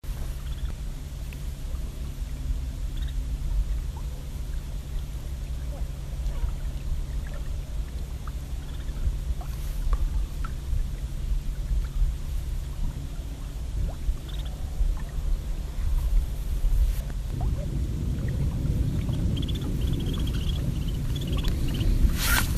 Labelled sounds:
Snow Bunting (Plectrophenax nivalis)
- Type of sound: alarm call
- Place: Strachotín, Břeclav, Jihomoravský kraj, Czech Republic
- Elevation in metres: 170
- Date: 2018-02-02 13:00